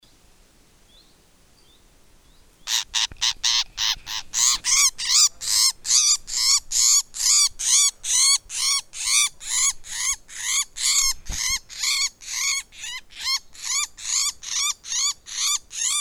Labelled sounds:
Red-backed Shrike (Lanius collurio)
- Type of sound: call
- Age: juvenile
- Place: Akcja Siemianowka Bird Ringing Station (near Siemianowka), Podlaskie Voivodeship, Poland
- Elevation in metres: 150
- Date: 2014-08-23 10:00
- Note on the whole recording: habitat: temperate coniferous forest near marshland behaviour: young bird calling during removal from a bird net